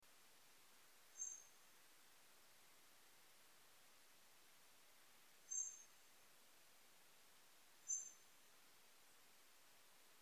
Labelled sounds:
Siberian Thrush (Geokichla sibirica)
- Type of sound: call
- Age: adult
- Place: 天目山, Hang Zhou Shi, Zhe Jiang Sheng, China
- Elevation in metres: 900
- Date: 2019-09-14 6:23